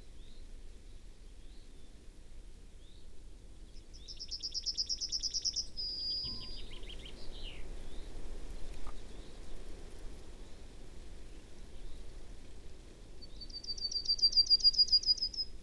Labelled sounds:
Yellowhammer (Emberiza citrinella)
- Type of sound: song